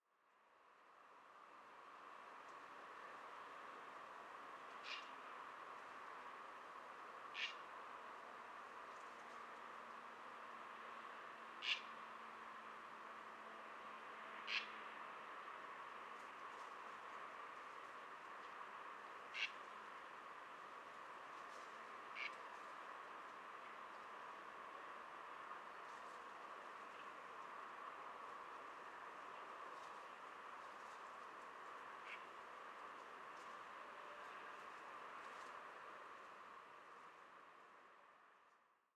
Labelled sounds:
Purple Heron (Ardea purpurea)
- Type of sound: nocturnal flight call
- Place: Bodegraven, Bodegraven-Reeuwijk, Zuid-Holland, Netherlands
- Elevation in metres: 0
- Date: 2022-05-06 22:56